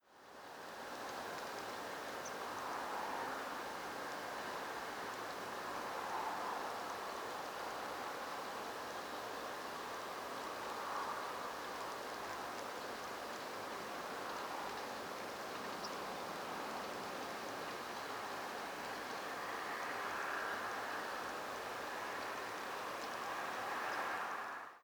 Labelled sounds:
Yellowhammer (Emberiza citrinella)
- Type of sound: nocturnal flight call
- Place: Tarnos, Landes, Nouvelle-Aquitaine, France
- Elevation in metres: 40
- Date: 2021-11-21 05:20